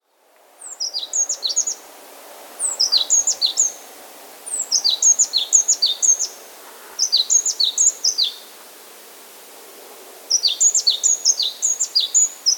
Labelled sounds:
African Blue Tit (Cyanistes teneriffae)
- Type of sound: call
- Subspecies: teneriffae
- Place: Isora (near Santiago del Teide), Santa Cruz de Tenerife, Canarias, Spain
- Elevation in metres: 1500
- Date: 2017-04-09 11:05